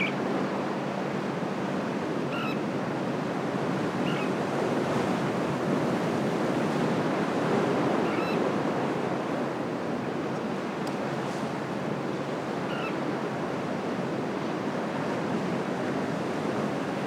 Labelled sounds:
Surfbird (Calidris virgata)
- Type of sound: call